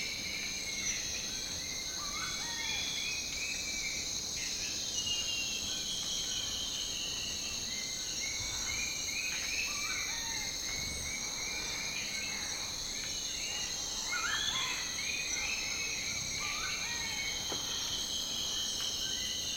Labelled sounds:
Scaly-breasted Woodpecker (Celeus grammicus)
- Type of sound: song